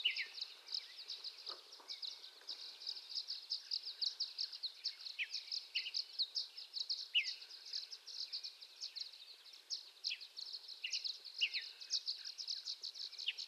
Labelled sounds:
Violet-green Swallow (Tachycineta thalassina)
- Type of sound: dawn song